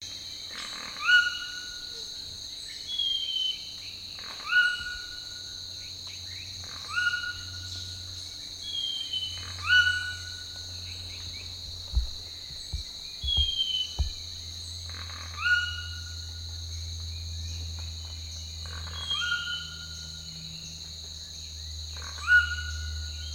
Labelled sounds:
White-throated Toucan (Ramphastos tucanus)
- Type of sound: call, song
- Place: PNN Chiribiquete, Solano, Caquetá, Colombia
- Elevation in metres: 350
- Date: 2000-01-01